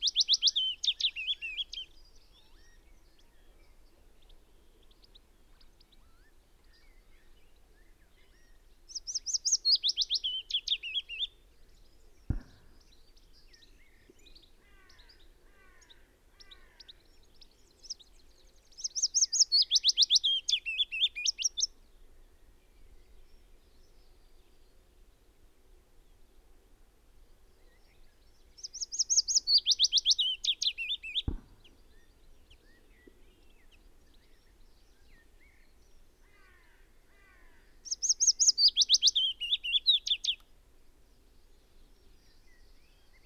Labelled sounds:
Willow Warbler (Phylloscopus trochilus)
- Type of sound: song